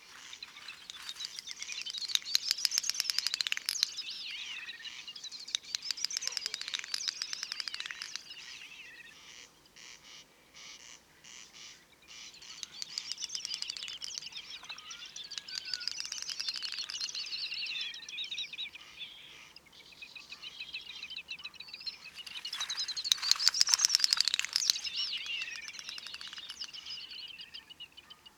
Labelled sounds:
Great Snipe (Gallinago media)
- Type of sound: song